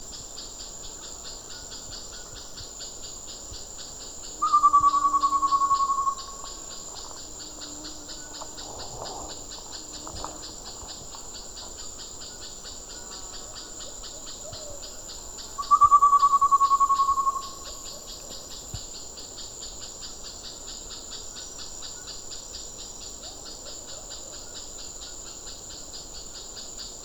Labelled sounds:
Amazonian Pygmy Owl (Glaucidium hardyi)
- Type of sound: song
- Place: Iracema falls, Presidente Figueiredo, Amazonas, Brazil
- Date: 2006-07-17 17:00
- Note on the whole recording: ID certainty 100%. (Archiv. tape 391 side B track 30 seq. A)